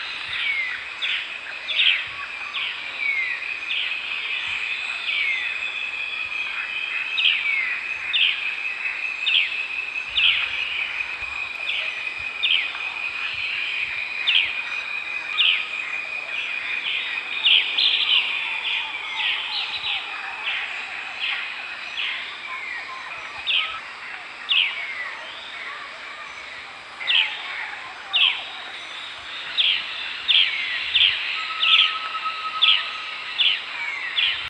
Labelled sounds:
Three-striped Flycatcher (Conopias trivirgatus)